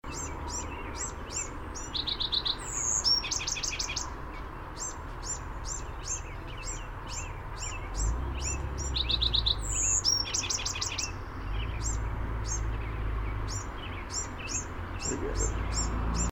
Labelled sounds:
Bewick's Wren (Thryomanes bewickii)